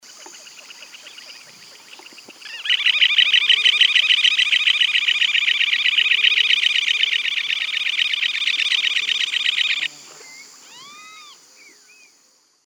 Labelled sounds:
Pied Plover (Hoploxypterus cayanus)
- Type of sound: song
- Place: Pirapora, MG. Rio das Velhas, Brazil
- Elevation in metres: 480
- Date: 2002-02-11 19:18
- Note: Lake in pastureland near Rio das Velhas